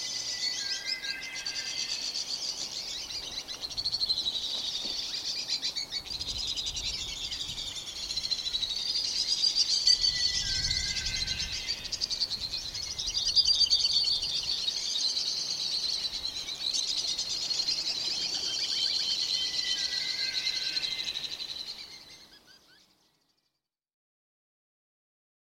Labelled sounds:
White-throated Swift (Aeronautes saxatalis)
- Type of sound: flight call